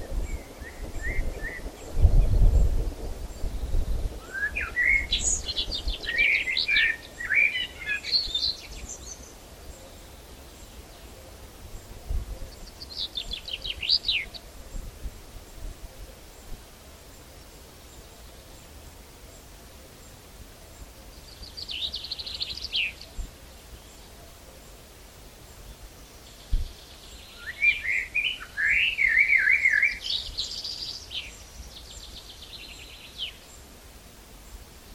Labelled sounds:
Common Blackbird (Turdus merula)
- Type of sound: song